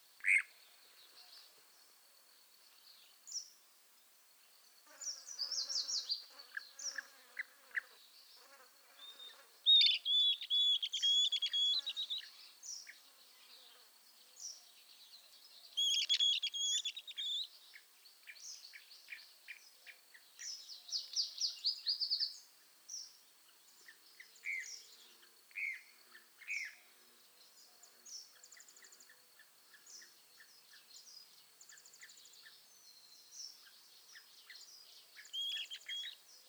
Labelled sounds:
Northern Beardless Tyrannulet (Camptostoma imberbe)
- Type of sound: call